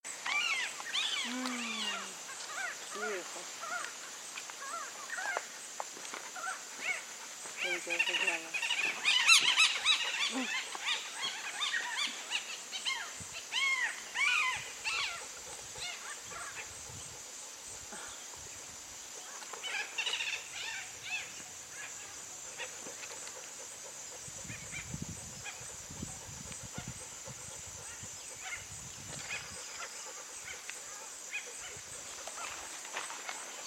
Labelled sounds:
Racket-tailed Roller (Coracias spatulatus)
- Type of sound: call
- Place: Kalomo, Southern Province, Zambia
- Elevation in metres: 1300
- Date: 2016-12-16 16:00
- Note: A pair of rollers seen sitting on a dead tree and calling in Miombo Woodland in summer